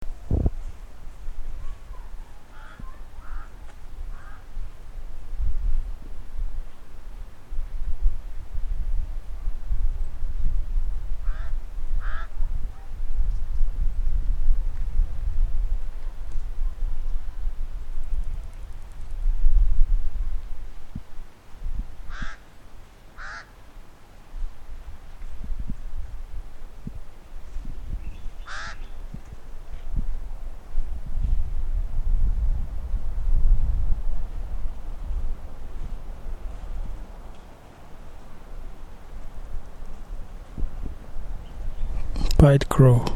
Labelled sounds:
Pied Crow (Corvus albus)
- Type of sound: call
- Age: adult
- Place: Otobi, Oturkpo, Benue, Nigeria
- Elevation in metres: 120
- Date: 2022-12-30 12:54
- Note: No form of modification was made to the recording. Habitat was a woodland that was burnt. Bird was in flight